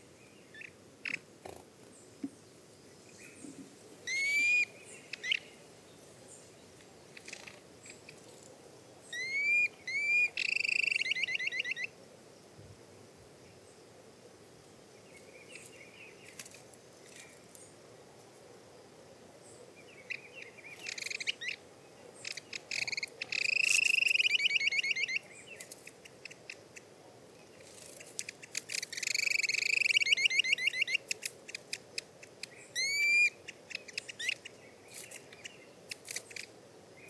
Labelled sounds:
Planalto Tyrannulet (Phyllomyias fasciatus)
- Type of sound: song